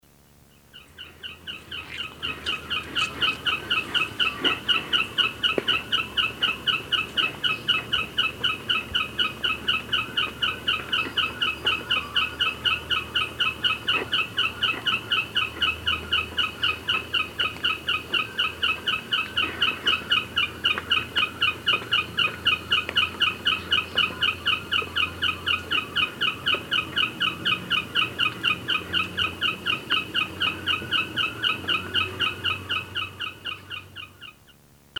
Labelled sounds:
El Oro Tapaculo (Scytalopus robbinsi)
- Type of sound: song, male song
- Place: El Oro: Reserva Buenaventura 9 km WNW Piñas, Ecuador
- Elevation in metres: 900
- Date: 1990-09-25